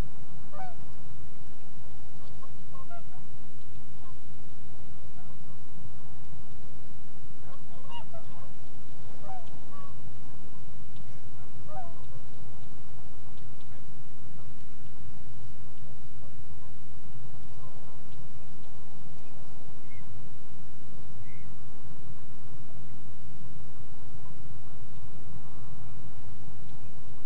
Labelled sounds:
Whooper Swan (Cygnus cygnus)
- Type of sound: nocturnal flight call